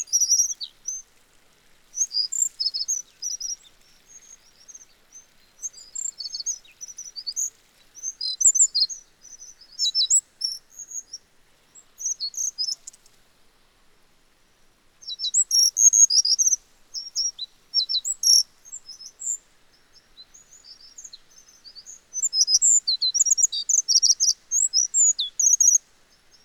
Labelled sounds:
Plumbeous Water Redstart (Phoenicurus fuliginosus)
- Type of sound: song